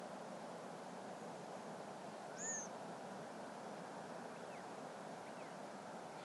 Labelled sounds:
Redwing (Turdus iliacus)
- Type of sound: aberrant, nocturnal flight call
- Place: Barleycove, County Cork, Ireland
- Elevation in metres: 0
- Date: 2022-12-28 04:00